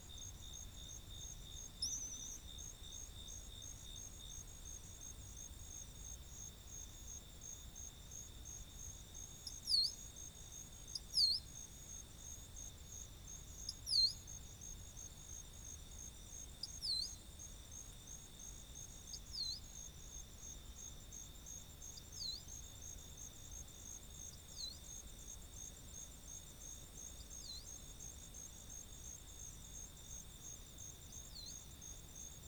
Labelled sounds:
Spot-tailed Nightjar (Hydropsalis maculicaudus)
- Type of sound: song
- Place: Savane Tour de l'île, Matoury, French Guiana
- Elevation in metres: 10
- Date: 2020-11-16 19:30